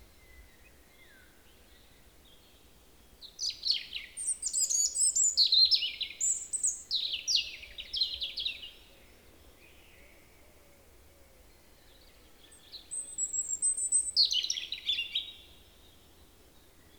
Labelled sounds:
European Robin (Erithacus rubecula)
- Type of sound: song